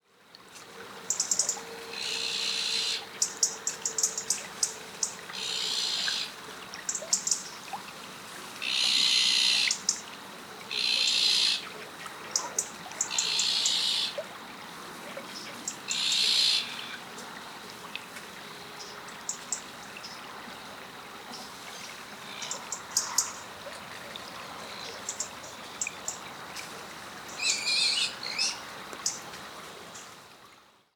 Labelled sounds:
Iberian Magpie (Cyanopica cooki)
- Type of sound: call, flight call
- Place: Ribeira da Assêca - Ponte São Domingos, Tavira, Faro, Portugal
- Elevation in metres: 10
- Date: 2022-01-26 17:47